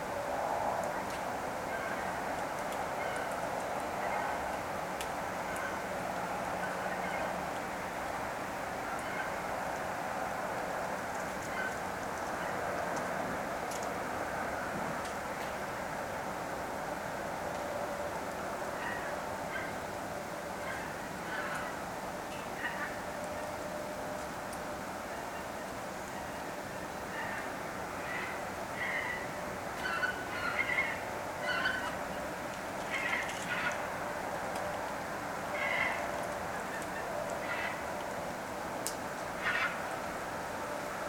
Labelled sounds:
Greater White-fronted Goose (Anser albifrons)
- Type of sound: nocturnal flight call
- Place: Dunkerque, Nord, Hauts-de-France, France
- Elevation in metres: 10
- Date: 2020-11-28 01:33